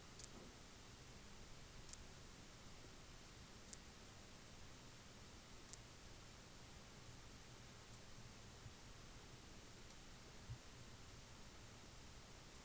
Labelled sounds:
Speckled Bush-cricket (Leptophyes punctatissima)